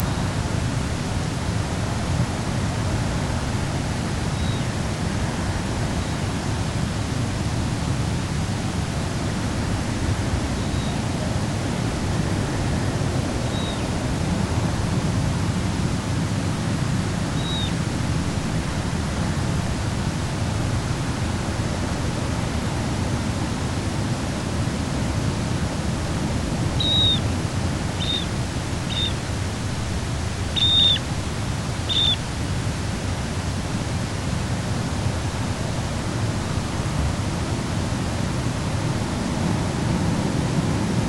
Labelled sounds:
Dunlin (Calidris alpina)
- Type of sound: nocturnal flight call
- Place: Tory Island, County Donegal, County Donegal, Ireland
- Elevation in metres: 10
- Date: 2021-09-13 03:30